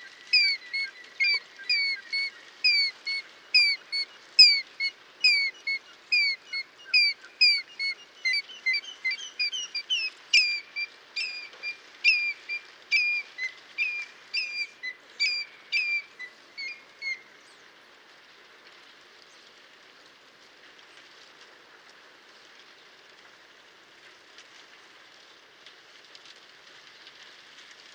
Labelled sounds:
African Grey Hornbill (Lophoceros nasutus)
- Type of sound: song